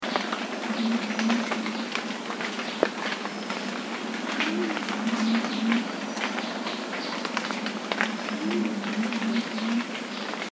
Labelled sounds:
Dark-backed Imperial Pigeon (Ducula lacernulata)
- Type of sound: call, song
- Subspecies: sasakensis
- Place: Flores: above Ruteng town, Indonesia
- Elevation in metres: 2100
- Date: 2012-08-13 12:00